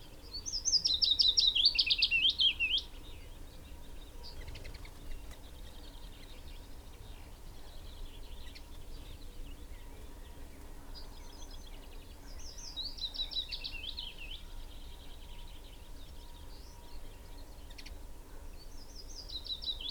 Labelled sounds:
Willow Warbler (Phylloscopus trochilus)
- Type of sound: song